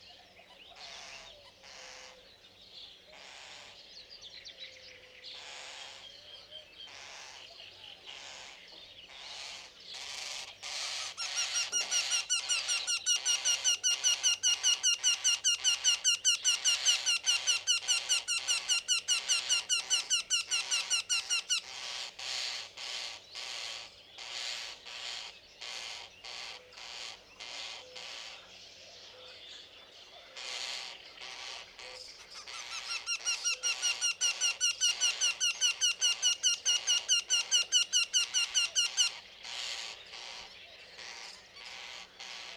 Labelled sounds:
Eurasian Wryneck (Jynx torquilla)
- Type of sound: song